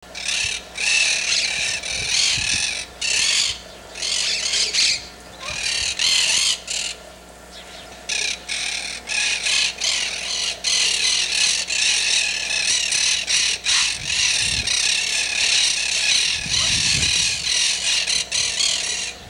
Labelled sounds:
Monk Parakeet (Myiopsitta monachus)
- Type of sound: call
- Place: Estância Santa Maria - Jaguarão, Rio Grande do Sul, Brazil
- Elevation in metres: 25